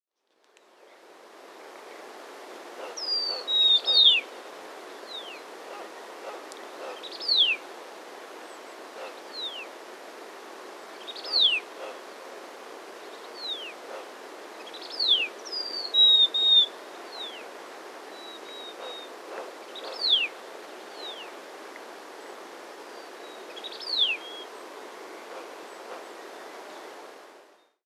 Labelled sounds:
Streaked Laughingthrush (Trochalopteron lineatum)
- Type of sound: song
- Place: Thulo Syabru, Rasuwa, Bagmati Province, Nepal
- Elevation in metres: 2100
- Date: 2023-03-04 08:00